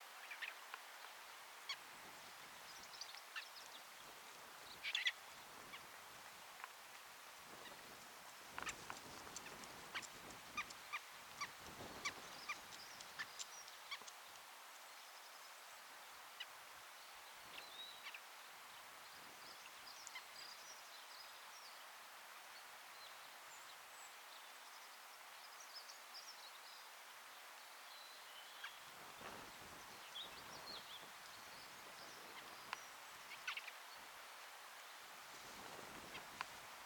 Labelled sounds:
Black-tailed Godwit (Limosa limosa)
- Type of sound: call
- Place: Bournemouth, Christchurch and Poole (near Bournemouth), Dorset, England, United Kingdom
- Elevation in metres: 0
- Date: 2022-03-09 10:52
- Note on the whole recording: Slight high pass filter added to recording to reduce background noise